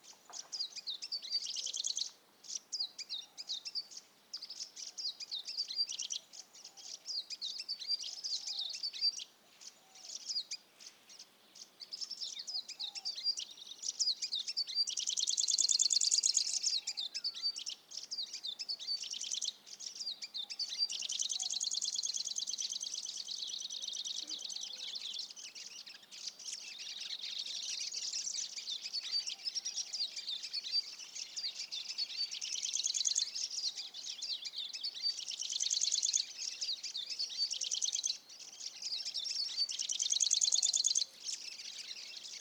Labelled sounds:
Grey-breasted Prinia (Prinia hodgsonii)
- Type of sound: call, song
- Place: Bagan temples, Myanmar
- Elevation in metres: 80
- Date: 2020-03-10 08:46
- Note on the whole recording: Small flock. Recording level rise at 0:55